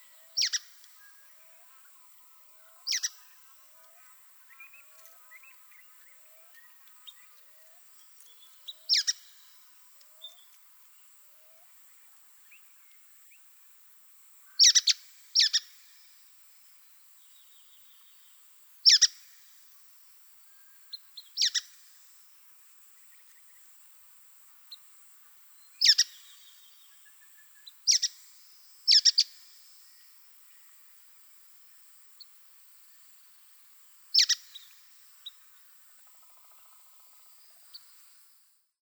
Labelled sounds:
Brown-headed Nuthatch (Sitta pusilla)